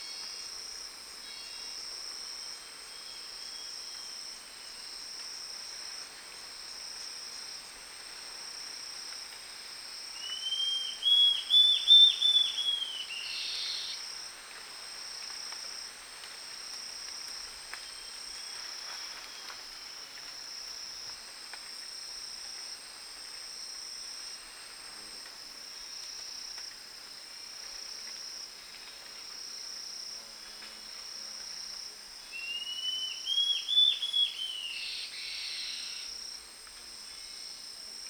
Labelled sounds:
Hairy-crested Antbird (Rhegmatorhina melanosticta)
- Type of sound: song